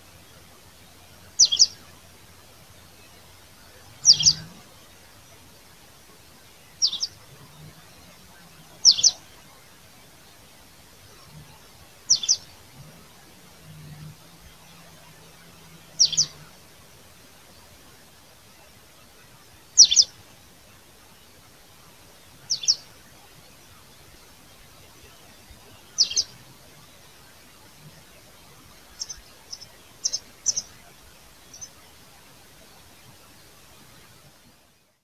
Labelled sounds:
White Wagtail (Motacilla alba)
- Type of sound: song